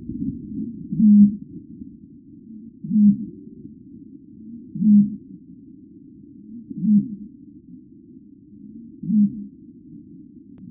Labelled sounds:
Eurasian Bittern (Botaurus stellaris)
- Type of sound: song